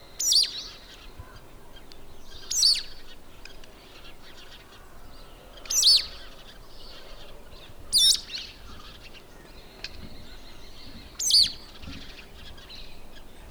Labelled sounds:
Rock Sparrow (Petronia petronia)
- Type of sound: call